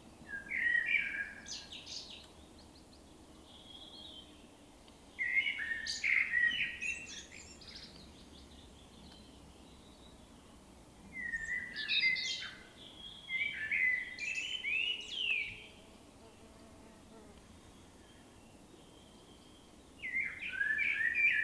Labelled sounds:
Common Blackbird (Turdus merula)
- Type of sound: song